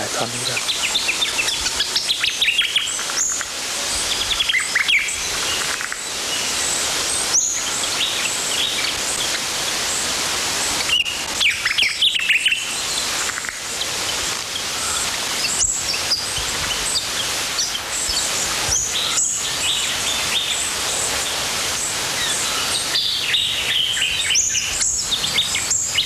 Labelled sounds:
Yellow-faced Honeyeater (Caligavis chrysops)
- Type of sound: song